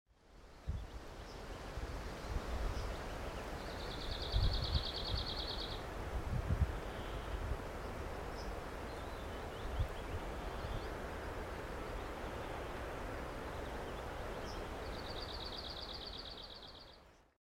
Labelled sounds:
Arctic Warbler (Phylloscopus borealis)
- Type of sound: call, song
- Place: Västra tunnelmynningen. Björkliden, Kiruna Municipality, Norrbottens län, Sweden
- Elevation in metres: 400
- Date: 2020-06-24 13:20
- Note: Bird sitting in a low birch forest